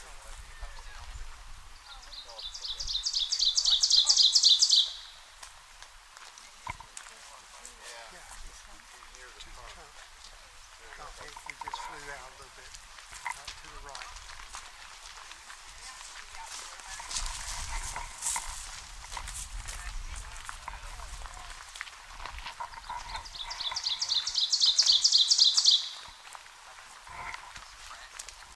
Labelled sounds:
Ovenbird (Seiurus aurocapilla)
- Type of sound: song